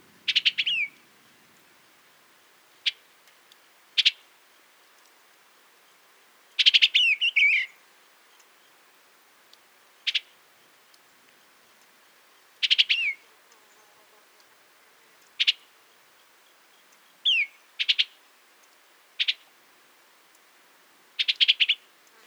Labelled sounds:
Eastern Bluebird (Sialia sialis)
- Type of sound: call